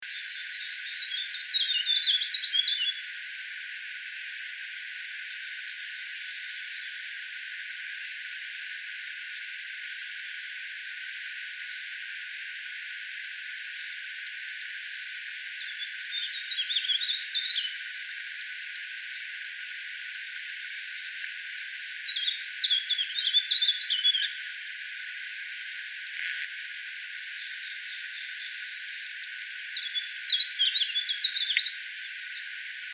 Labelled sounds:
Slaty-backed Flycatcher (Ficedula erithacus)
- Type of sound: song
- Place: Primeval Forest area, Jiuzhaigou National Park, Sichuan, China
- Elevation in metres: 2600
- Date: 2012-05-27 09:30
- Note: Several pairs present but the bird singing not seen doing so